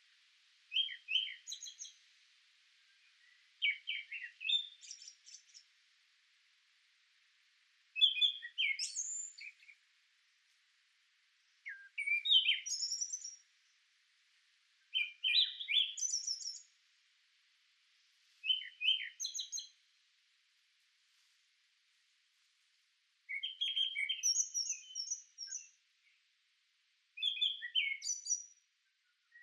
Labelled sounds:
Japanese Thrush (Turdus cardis)
- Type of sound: song